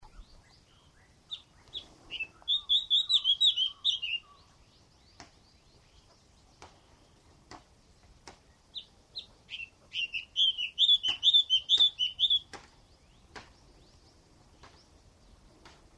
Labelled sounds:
Spiny Babbler (Turdoides nipalensis)
- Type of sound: song
- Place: Shanti Stupa, Pokhara, Nepal
- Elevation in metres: 1200
- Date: 2017-03-11 08:14